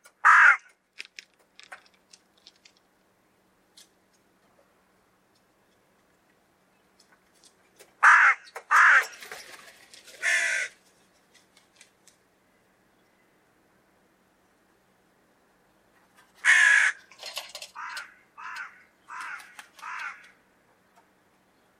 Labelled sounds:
Hooded Crow (Corvus cornix)